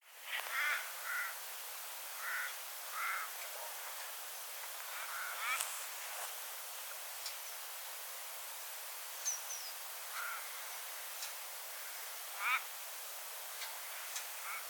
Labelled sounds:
Little Crow (Corvus bennetti)
- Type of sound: flight call
- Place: Blinman, South Australia, Australia
- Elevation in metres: 400
- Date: 2013-07-12 16:30
- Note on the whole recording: flight calls of a flock of about 5 individuals, flying high overhead. soft calls, so the recording was amplified. Further, I removed some noise